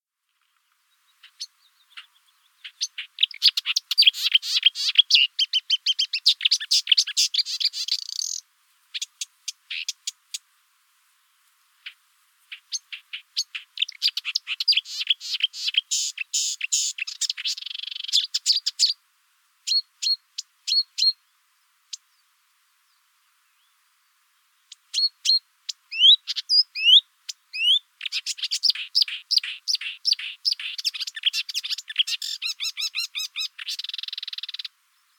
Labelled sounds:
Marsh Warbler (Acrocephalus palustris)
- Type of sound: song
- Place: Oestermoor, Hennstedt, Dithmarschen, Schleswig-Holstein, Germany
- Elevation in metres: 1
- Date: 2011-06-03
- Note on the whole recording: in degenerated bog with reeds, shrubs and trees